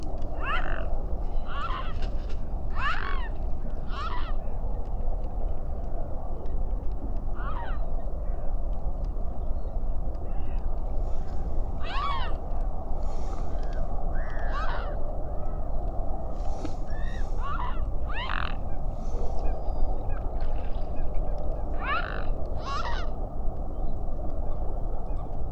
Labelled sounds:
Mute Swan (Cygnus olor)
- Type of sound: call
- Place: Arrondissement du Havre (near Sandouville), Seine-Maritime, Normandy, France
- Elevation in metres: 0
- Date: 2023-12-14 14:26